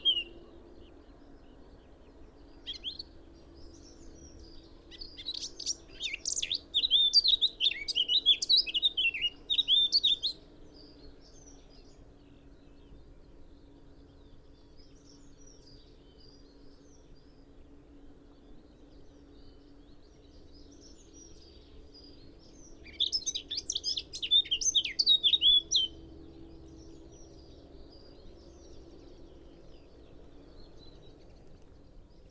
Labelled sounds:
Eurasian Blackcap (Sylvia atricapilla)
- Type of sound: song
- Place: Ryedale District (near Helperthorpe), North Yorkshire, England, United Kingdom
- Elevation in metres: 80
- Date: 2017-04-21 06:22